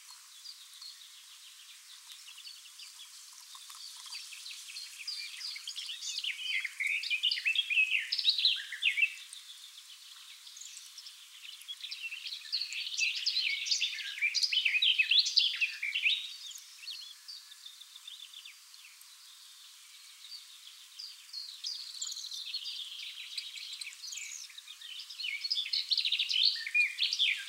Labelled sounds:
Garden Warbler (Sylvia borin)
- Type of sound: song